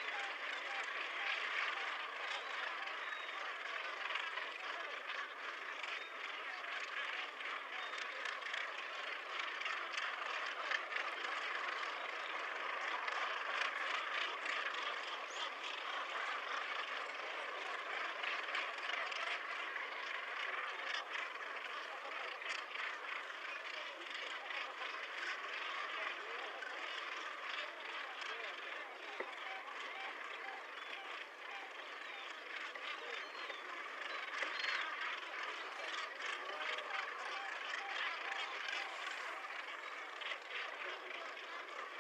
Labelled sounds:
Great Black-backed Gull (Larus marinus)
- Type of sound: begging call